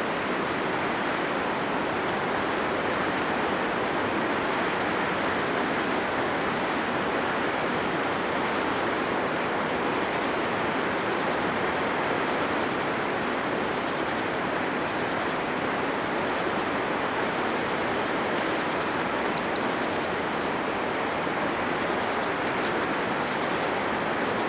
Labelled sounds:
Common Sandpiper (Actitis hypoleucos)